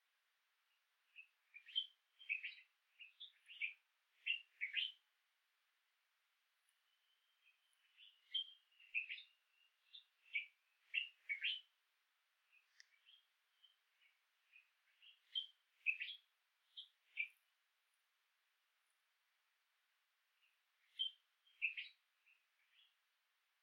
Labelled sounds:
Common Bulbul (Pycnonotus barbatus)
- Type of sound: song